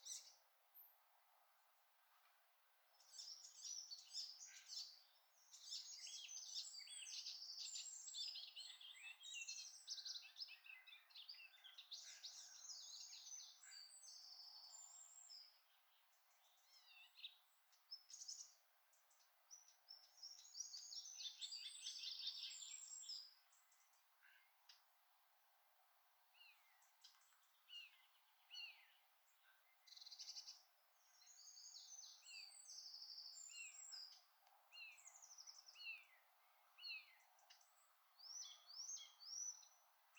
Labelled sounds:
Icterine Warbler (Hippolais icterina)
- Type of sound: song